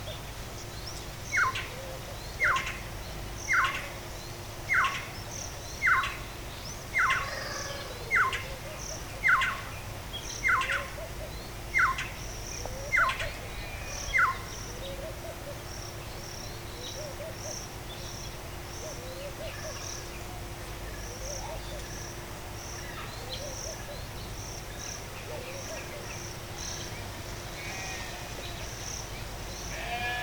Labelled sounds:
Yellow-crowned Gonolek (Laniarius barbarus)
- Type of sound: call, song
- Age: adult
- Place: Mbamba (near Yola), Adamawa, Nigeria
- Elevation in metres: 160
- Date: 2020-11-27 16:00